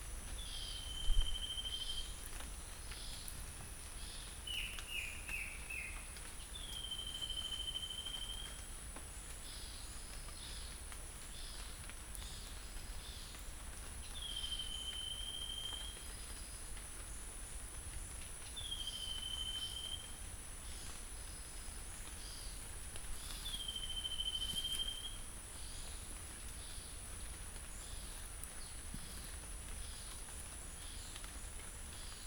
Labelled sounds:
Trilling Gnatwren (Ramphocaenus melanurus)
- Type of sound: song
- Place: Pipeline Road, Soberania National Park, Panama
- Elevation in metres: 70
- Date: 2017-05-06 08:24